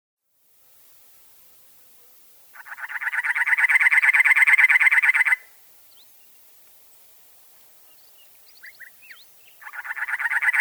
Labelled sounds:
Cactus Wren (Campylorhynchus brunneicapillus)
- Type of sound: song
- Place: Buenos Aires NWR, Pima County, Arizona, United States
- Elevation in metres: 1100
- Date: 2022-02-12 10:18
- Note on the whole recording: two